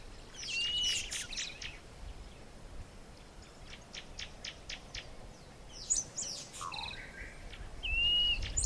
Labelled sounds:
Blue-naped Mousebird (Urocolius macrourus)
- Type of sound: call, song
- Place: Ol Pajeta Conservancy, Laikipia, Kenya
- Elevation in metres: 1800
- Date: 2015-05-02 07:00